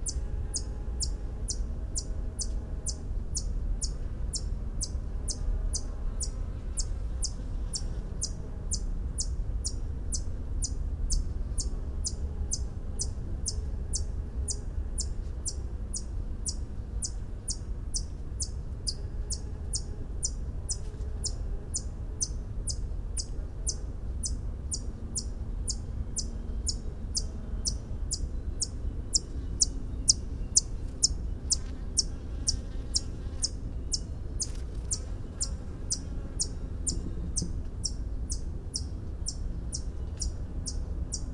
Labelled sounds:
White-eared Hummingbird (Basilinna leucotis)
- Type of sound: song